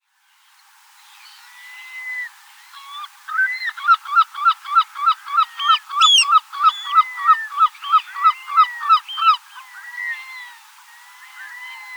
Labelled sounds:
European Herring Gull (Larus argentatus)
- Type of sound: call, song
- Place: Helmsand, Elpersbuettel, Dithmarschen, Germany
- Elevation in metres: 0
- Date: 2013-10-05 16:06
- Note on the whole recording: In the wadden sea